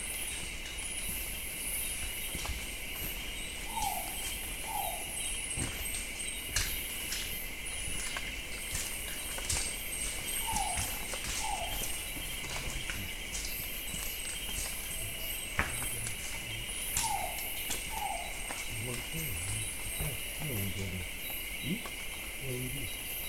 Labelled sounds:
Papuan Boobook (Ninox theomacha)
- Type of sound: song